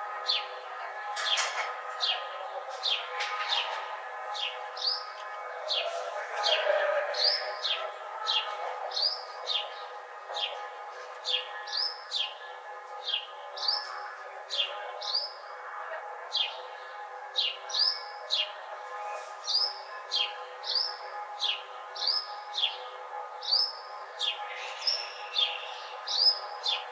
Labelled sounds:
House Sparrow (Passer domesticus)